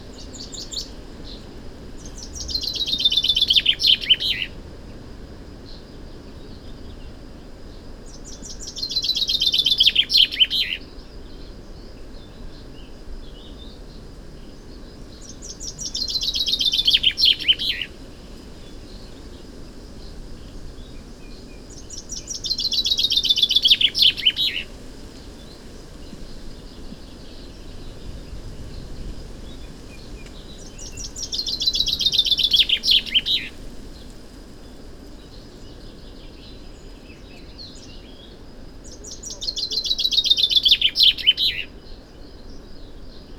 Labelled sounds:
Common Chaffinch (Fringilla coelebs)
- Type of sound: call, song
- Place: Vigneux-de-Bretagne, Loire-Atlantique, Pays de la Loire, France
- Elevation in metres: 80
- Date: 2017-06-05 15:30